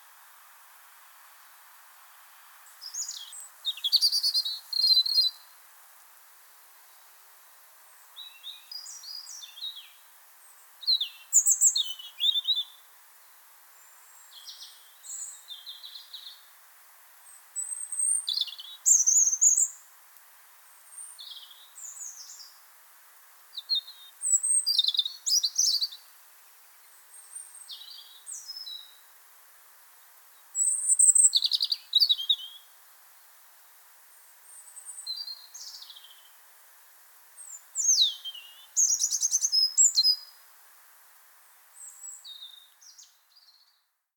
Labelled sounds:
European Robin (Erithacus rubecula)
- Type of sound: song